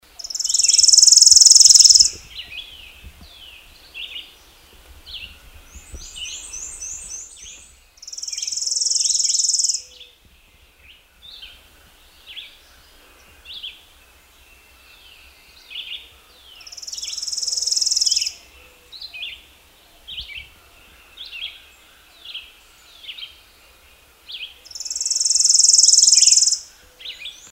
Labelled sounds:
Worm-eating Warbler (Helmitheros vermivorum)
- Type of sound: song
- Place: Foothills Parkway, Walland, Tennessee, United States
- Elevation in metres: 1000
- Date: 2012-05-06
- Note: Singing from mixed deciduous and Rhododendron cover at mid canopy, after playback of XC100591